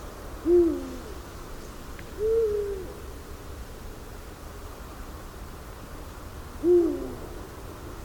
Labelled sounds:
Eurasian Eagle-Owl (Bubo bubo)
- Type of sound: song
- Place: Ronse T.I.Depoorter (near Ronse), Oost-Vlaanderen, Vlaanderen, Belgium
- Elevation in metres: 30
- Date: 2019-10-27 20:00
- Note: Ronse is the name of a nearby city, precise location of this recording is not disclosed